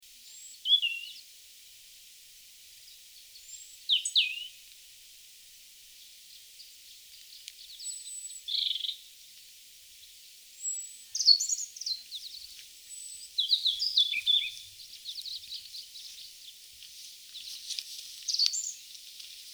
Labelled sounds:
European Robin (Erithacus rubecula)
- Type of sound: song
- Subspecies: marionae
- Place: Comarca Centro (near Tejeda), Las Palmas, Canarias, Spain
- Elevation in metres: 1200
- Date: 2017-02-18 10:40
- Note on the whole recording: On Gran Canaria taxon 'marionae' is proposed. It ought to differ from superbus in winglength and sound. Though not statistically tested, to my ear the song sounds different (more clear?) than the taxon on Tenerife. The song sounds totally different from its European relatives, as it is much more simple and shorter verses